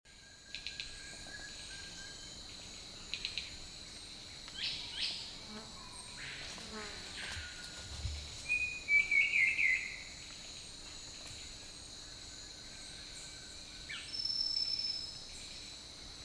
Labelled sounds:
Lawrence's Thrush (Turdus lawrencii)
- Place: PNN Chiribiquete, cunaré- Amú, Colombia
- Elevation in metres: 350
- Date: 2001-01-02